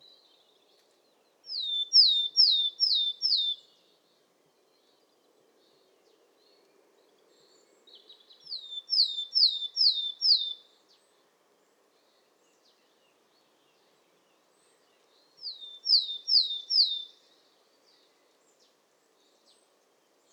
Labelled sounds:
Willow Tit (Poecile montanus)
- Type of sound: song
- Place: La Chaux-du-Dombief, Jura, Bourgogne-Franche-Comté, France
- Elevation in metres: 1000
- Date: 2021-04-17 07:30